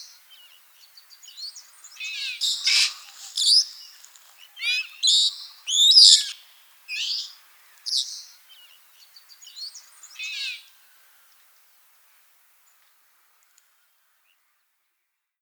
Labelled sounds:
Senegal Parrot (Poicephalus senegalus)
- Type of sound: alarm call, flight call
- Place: Caio, Cacheu, Guinea-Bissau
- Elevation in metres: 0
- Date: 2020-01-16 18:57